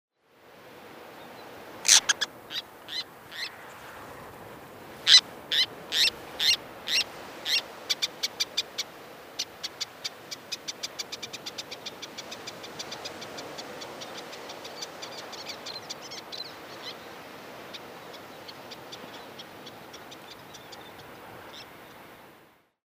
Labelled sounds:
Least Tern (Sternula antillarum)
- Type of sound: alarm call, flight call
- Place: Cape Lookout, Carteret County, North Carolina, United States
- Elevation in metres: 0
- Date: 2015-07-07 10:17